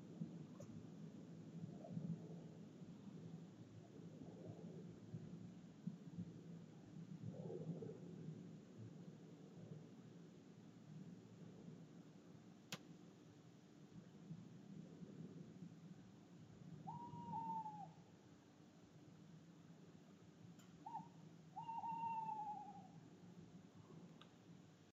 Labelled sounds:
Tawny Owl (Strix aluco)
- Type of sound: song